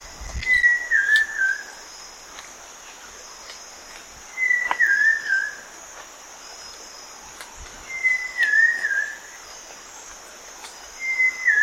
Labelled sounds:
Rufous-tailed Shama (Copsychus pyrropygus)
- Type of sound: song
- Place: Borneo Rainforest Lodge, Danum Valley, Sabah, Borneo, Malaysia
- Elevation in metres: 170
- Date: 2015-01-15 07:30